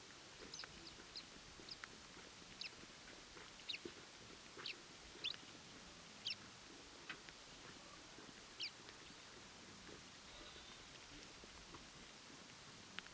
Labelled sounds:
Blyth's Pipit (Anthus godlewskii)
- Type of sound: flight call, nocturnal flight call, at dawn
- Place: Chandmani, Khovd, Mongolia
- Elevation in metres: 3200
- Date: 2022-08-27 07:00